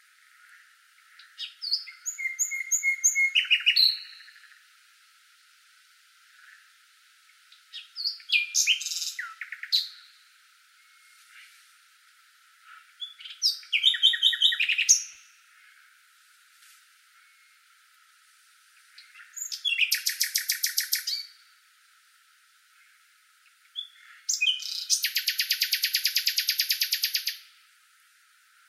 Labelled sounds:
Common Nightingale (Luscinia megarhynchos)
- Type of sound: song